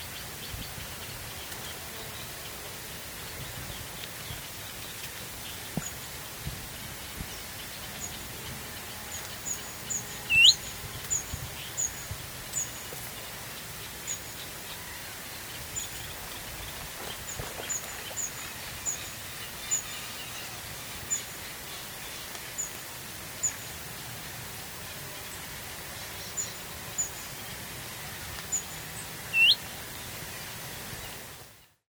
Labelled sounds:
Willow Warbler (Phylloscopus trochilus)
- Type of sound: call